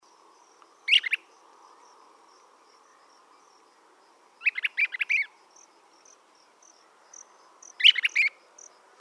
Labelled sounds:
Brown-crested Flycatcher (Myiarchus tyrannulus)
- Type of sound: song
- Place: Correntina, BA, Brazil
- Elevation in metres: 600
- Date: 2002-02-08 07:38
- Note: Cerrado. Recorded with reflector and omni microphone. Same bird as recorded earlier in XC 206952 (with directional microphone) and later in XC82289 (with reflector and omni microphone)